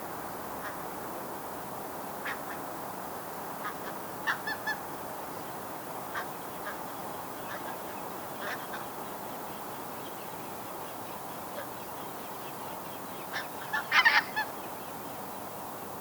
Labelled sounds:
Greater White-fronted Goose (Anser albifrons)
- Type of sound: nocturnal flight call
- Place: Amersfoort, Amersfoort, Utrecht, Netherlands
- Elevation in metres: 30
- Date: 2023-10-22 21:08